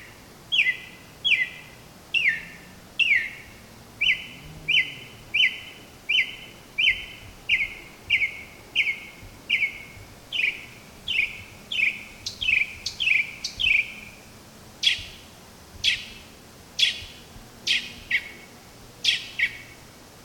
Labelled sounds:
Northern Mockingbird (Mimus polyglottos)
- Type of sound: song